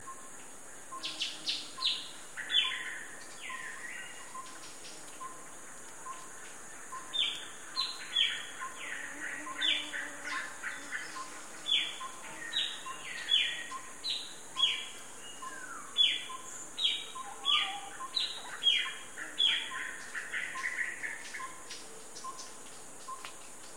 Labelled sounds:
Western Square-tailed Drongo (Dicrurus occidentalis)
- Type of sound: call
- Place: Mont Tonkoui (upper area), Man, Montagnes District, Ivory Coast
- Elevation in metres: 1100
- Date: 2020-01-11 10:30